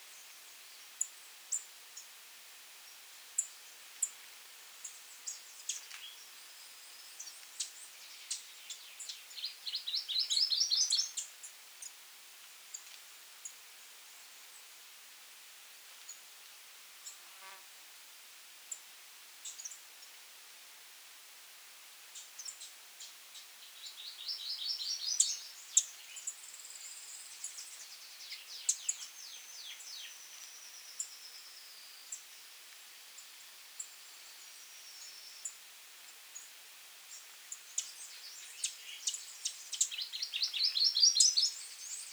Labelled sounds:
Black-crested Warbler (Myiothlypis nigrocristata)
- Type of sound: song